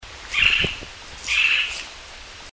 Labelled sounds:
Velasquez's Woodpecker (Melanerpes santacruzi)
- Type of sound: call
- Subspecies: santacruzi
- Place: Tikal National Park, Peten, Guatemala
- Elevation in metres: 240
- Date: 2013-03-10 11:30